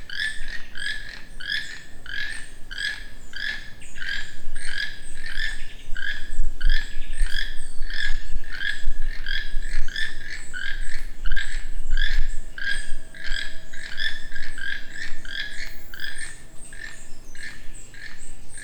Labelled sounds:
Keel-billed Toucan (Ramphastos sulfuratus)
- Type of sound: song